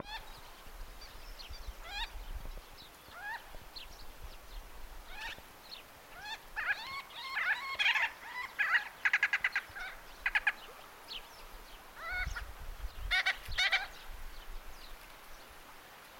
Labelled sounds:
Gull-billed Tern (Gelochelidon nilotica)
- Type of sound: call
- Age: adult
- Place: Campillos (Laguna Salada), Spain
- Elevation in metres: 460
- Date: 2021-05-26 08:00